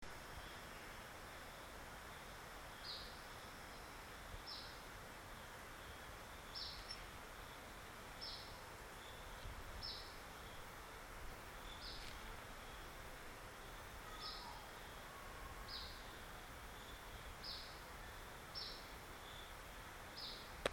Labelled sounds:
Yellow-bellied Flycatcher (Empidonax flaviventris)
- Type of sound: call
- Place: San Antonio de Oriente, Departamento de Francisco Morazán, Honduras
- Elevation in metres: 750
- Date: 2017-09-10 09:30